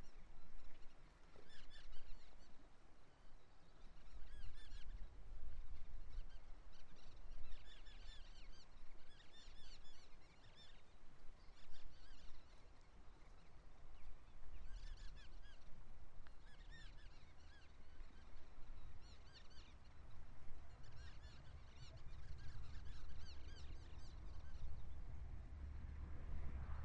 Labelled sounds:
Plain Laughingthrush (Pterorhinus davidi)
- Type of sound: call